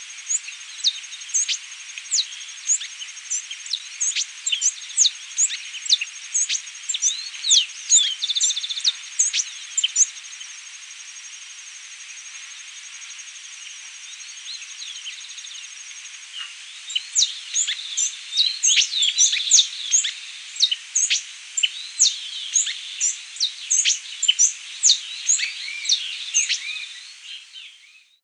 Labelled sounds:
Grey-throated Warbling Finch (Microspingus cabanisi)
- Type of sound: song